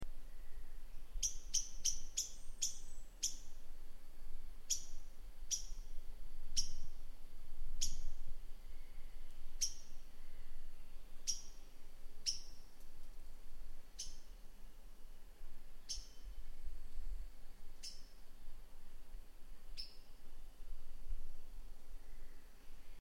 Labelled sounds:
Grey-throated Leaftosser (Sclerurus albigularis)
- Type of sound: call
- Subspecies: zamorae
- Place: Wildsumaco, 5km NW Guagua Sumaco, Napo, Ecuador
- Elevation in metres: 1400
- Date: 2009-08-31 09:47